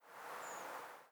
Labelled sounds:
Redwing (Turdus iliacus)
- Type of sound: flight call
- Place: Monument A Georges Brugmann (near Jette), Bruxelles, Belgium
- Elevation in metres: 40
- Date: 2018-10-09 00:02